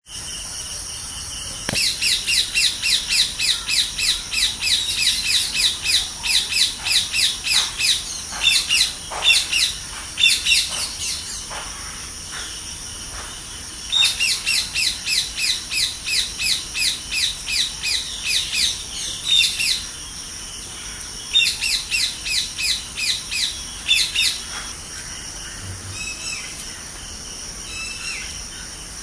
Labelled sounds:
Rose-ringed Parakeet (Psittacula krameri)
- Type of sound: call
- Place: Chelamattom part, Ernakulam, Kerala, India
- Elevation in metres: 14
- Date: 2015-04-28 07:30